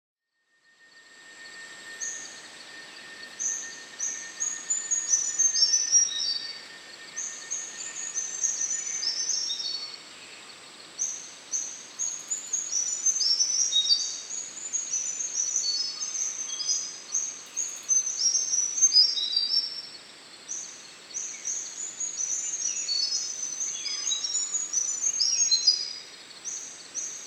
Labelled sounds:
Rufous Fantail (Rhipidura rufifrons)
- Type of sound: song
- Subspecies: intermedia
- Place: Tully Falls National Park, Queensland, Australia
- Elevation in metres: 900
- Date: 2020-01-20 06:00